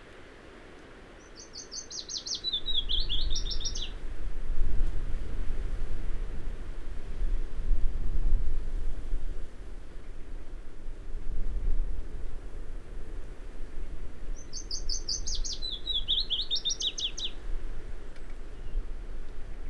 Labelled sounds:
Willow Warbler (Phylloscopus trochilus)
- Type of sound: song